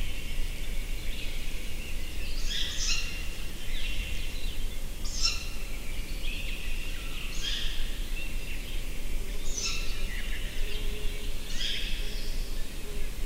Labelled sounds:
Ural Owl (Strix uralensis)
- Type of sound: begging call